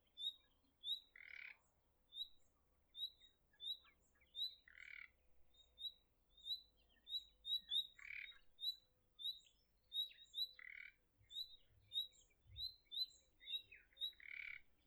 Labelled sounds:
Common Nightingale (Luscinia megarhynchos)
- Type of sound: call
- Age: adult
- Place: Arrondissement de Nîmes (near Vauvert), Gard, Occitanie, France
- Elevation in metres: 0
- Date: 2023-05-30 17:00